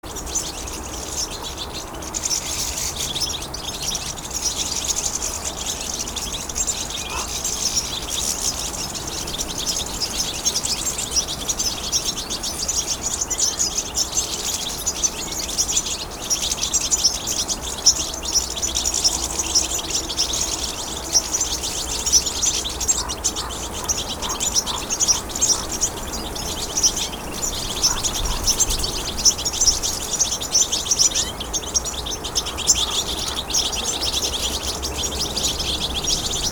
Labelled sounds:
European Goldfinch (Carduelis carduelis)
- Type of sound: call
- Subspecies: volgensis
- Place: Ryksha, Russian Federation
- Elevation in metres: 120
- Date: 2014-08-31 08:30
- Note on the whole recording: 250-300 Birds